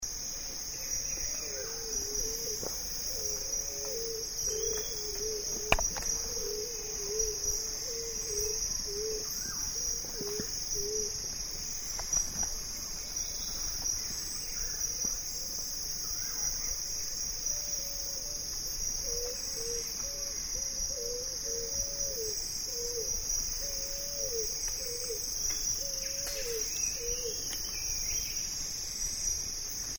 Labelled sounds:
Black-naped Fruit Dove (Ptilinopus melanospilus)
- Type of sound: song
- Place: north-east of Kawalu, Peleng (site 2), Indonesia
- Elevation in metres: 50
- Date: 2011-06-26 07:00
- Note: several birds, overlapping in places